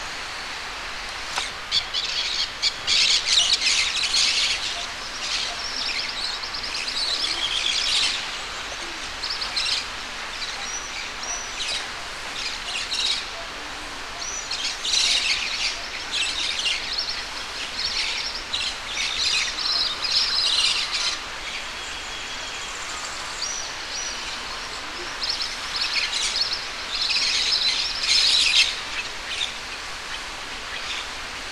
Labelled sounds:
Maroon-bellied Parakeet (Pyrrhura frontalis)
- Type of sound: flight call
- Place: Ubatuba - Pica Pau area, Sao Paulo, Brazil
- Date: 2004-07-25 09:45
- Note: ID certainty 100%. (Archiv. tape 324 side A track 20 seq. A)